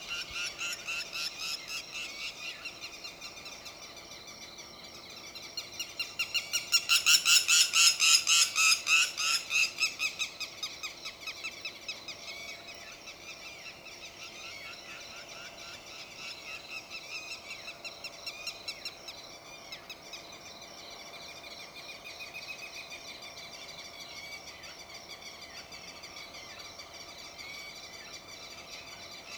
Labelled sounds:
Red-wattled Lapwing (Vanellus indicus)
- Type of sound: alarm call